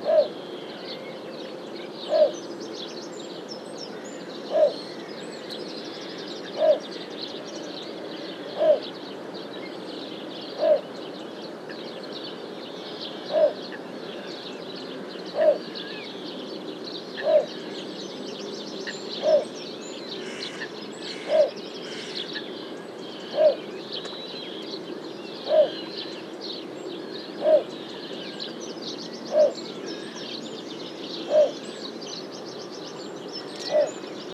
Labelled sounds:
Little Bittern (Ixobrychus minutus)
- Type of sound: song